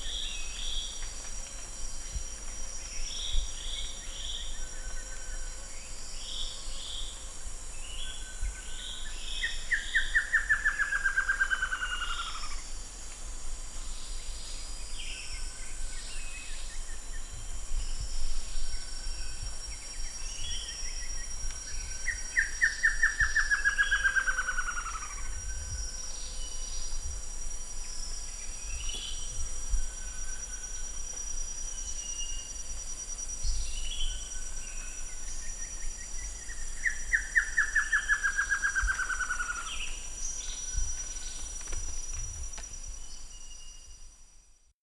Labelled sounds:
Scarlet-rumped Trogon (Harpactes duvaucelii)
- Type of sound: song